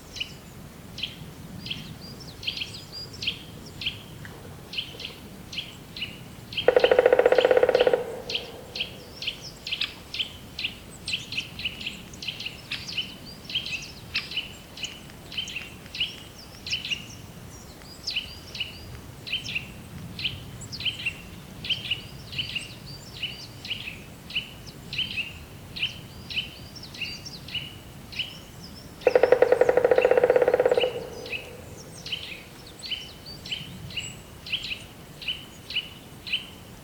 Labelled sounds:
Black Woodpecker (Dryocopus martius)